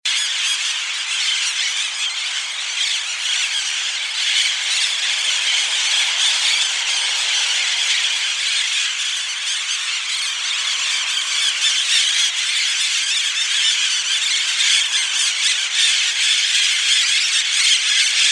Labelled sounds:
Green Parakeet (Psittacara holochlorus)
- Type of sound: call
- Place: McAllen, Hidalgo County, Texas, United States
- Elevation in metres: 30
- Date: 2014-12-26 17:30
- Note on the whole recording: Din of an evening pre-roosting staging group on power lines along busy urban strip mall road. Perhaps about 1500 individuals involved